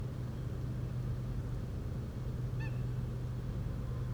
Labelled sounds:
Eurasian Coot (Fulica atra)
- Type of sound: nocturnal flight call
- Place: Saint-Junien, Haute-Vienne, Nouvelle-Aquitaine, France
- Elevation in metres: 220
- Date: 2022-04-21 02:23